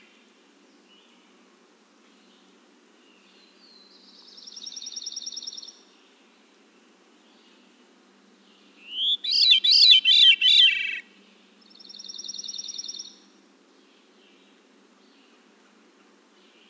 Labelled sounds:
Veery (Catharus fuscescens)
- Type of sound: song